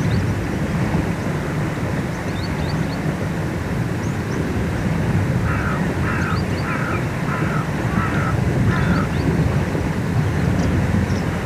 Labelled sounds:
Green Sandpiper (Tringa ochropus)
- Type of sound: nocturnal flight call